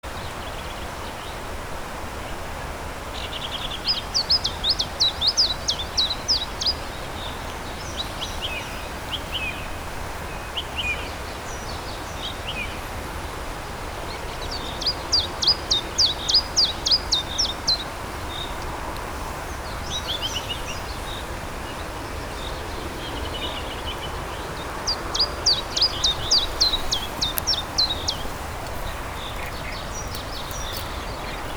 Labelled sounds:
Common Chiffchaff (Phylloscopus collybita)
- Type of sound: song
- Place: Beloretskiy rayon, Respublika Bashkortostan, Russian Federation
- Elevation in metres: 440
- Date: 2016-05-07 06:30